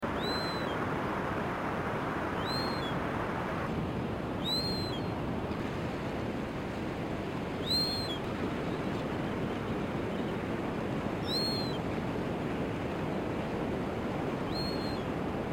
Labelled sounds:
Silver Gull (Chroicocephalus novaehollandiae)
- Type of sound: call
- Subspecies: novaehollandiae
- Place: Port Fairy, Victoria, Australia
- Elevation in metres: 10
- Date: 2016-04-03 10:30